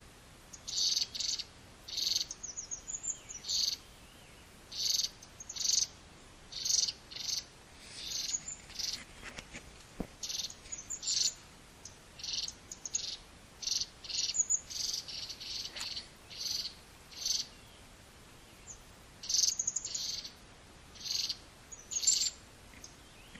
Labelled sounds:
Scaly Laughingthrush (Trochalopteron subunicolor)
- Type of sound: call
- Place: Eaglenest Wildlife Sanctuary, Arunachal Pradesh, India
- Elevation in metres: 2600
- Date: 2010-12-11